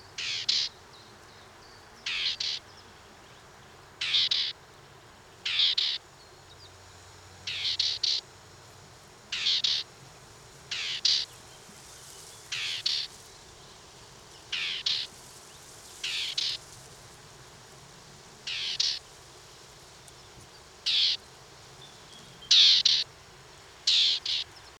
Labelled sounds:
Dartford Warbler (Curruca undata)
- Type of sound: call